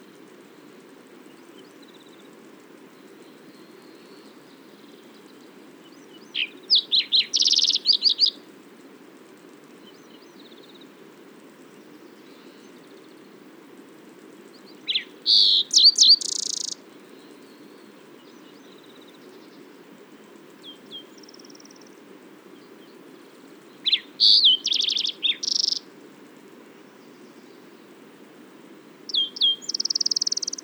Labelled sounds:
Green-tailed Towhee (Pipilo chlorurus)
- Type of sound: song